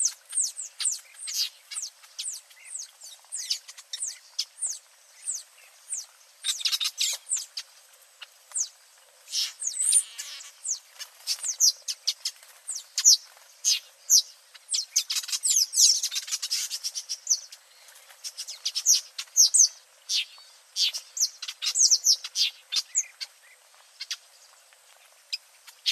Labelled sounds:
Black-headed Weaver (Ploceus melanocephalus)